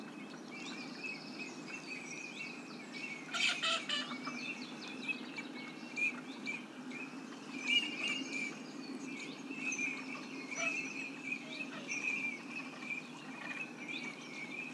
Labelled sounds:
Eurasian Teal (Anas crecca)
- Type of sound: call
- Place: Observatoire 1 - Sainte-Marie-du-Mont, Manche, Normandie, France
- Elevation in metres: 0
- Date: 2024-03-06 09:09